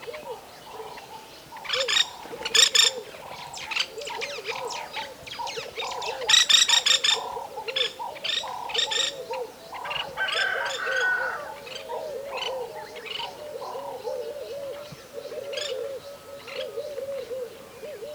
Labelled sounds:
African Grey Woodpecker (Dendropicos goertae)
- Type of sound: song
- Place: West Kanyada (near Rodi Kopany), Asego, Homa Bay County, Kenya
- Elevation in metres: 1400
- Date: 2023-06-04 07:00